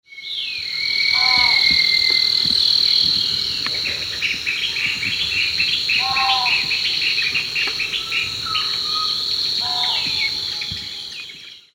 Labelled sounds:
Yellow Tyrannulet (Capsiempis flaveola)
- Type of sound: call
- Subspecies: cerula
- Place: Napo: El Para, E of Archidona, Ecuador
- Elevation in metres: 750
- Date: 2000-02-28 08:30